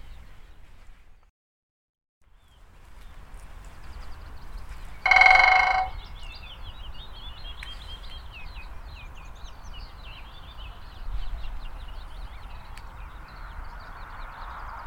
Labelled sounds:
Great Spotted Woodpecker (Dendrocopos major)
- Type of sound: drumming